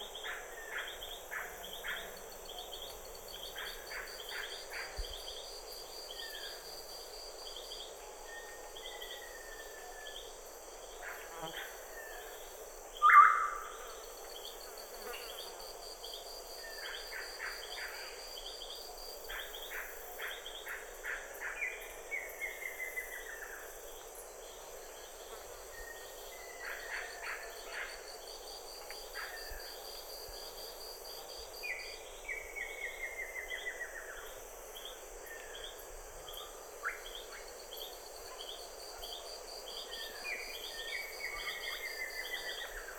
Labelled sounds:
Black-capped Tinamou (Crypturellus atrocapillus)
- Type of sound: song